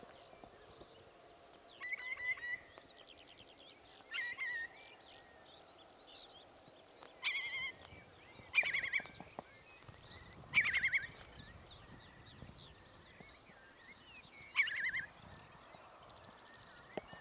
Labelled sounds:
Eurasian Curlew (Numenius arquata)
- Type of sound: flight call
- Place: Tribehou, Manche, Normandie, France
- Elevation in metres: 0
- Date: 2020-05-15 21:30